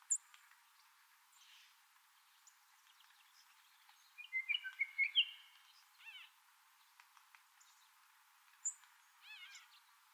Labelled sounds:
Scott's Oriole (Icterus parisorum)